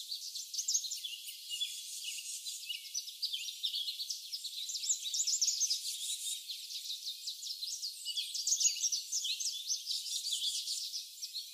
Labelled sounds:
Tufted Titmouse (Baeolophus bicolor)
- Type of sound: song